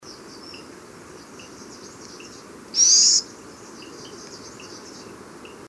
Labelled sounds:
White-banded Tyrannulet (Mecocerculus stictopterus)
- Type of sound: call
- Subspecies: stictopterus
- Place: Morona-Santiago: Tambo de Ashilán, upper Río Upano, Ecuador
- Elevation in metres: 3150
- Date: 1993-02-17 07:04